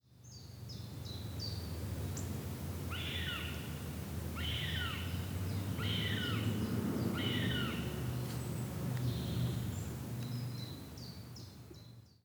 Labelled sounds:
Northern Goshawk (Accipiter gentilis)
- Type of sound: call, wailing call
- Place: Naturpark Stromberg-Heuchelberg, Baden-Württemberg, Germany
- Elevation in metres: 400
- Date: 2020-03-27 15:34
- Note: Unattended recording from frequently used forest track in mixed forest. High-pass filter 75 Hz 48 dB, 400 Hz 6 dB, Volume +10 dB. Equipment: Sony PCM-D100. Extract from XC555698. Not exact location due to conservation. Under the wings of Northern Goshawk - Goshawk calls